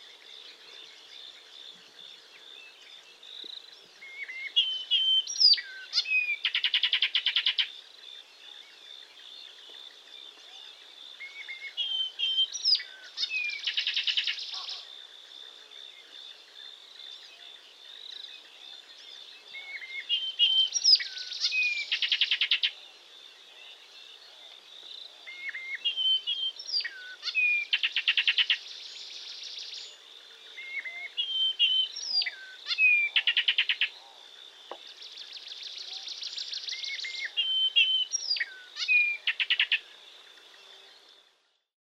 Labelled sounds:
Mountain Yellow Warbler (Iduna similis)
- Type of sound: song